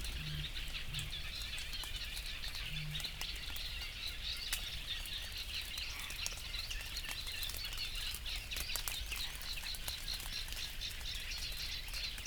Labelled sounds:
Eurasian Bittern (Botaurus stellaris)
- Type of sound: song